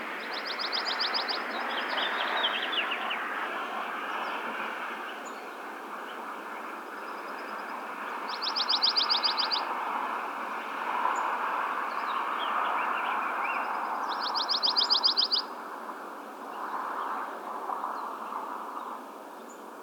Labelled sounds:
Dark-eyed Junco (Junco hyemalis)
- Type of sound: song